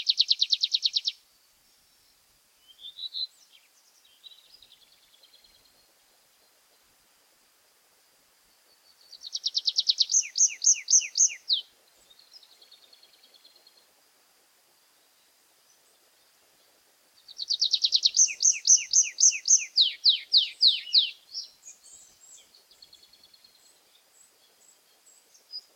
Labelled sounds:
Semicollared Flycatcher (Ficedula semitorquata)
- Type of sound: song